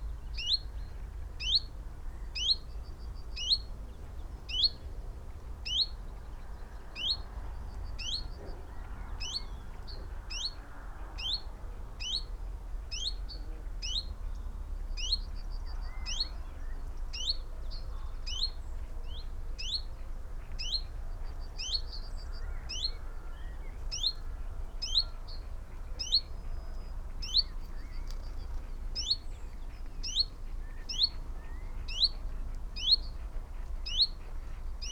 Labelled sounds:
Common Chiffchaff (Phylloscopus collybita)